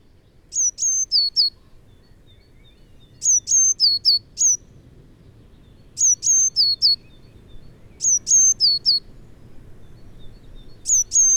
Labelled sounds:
Eurasian Blue Tit (Cyanistes caeruleus)
- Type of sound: song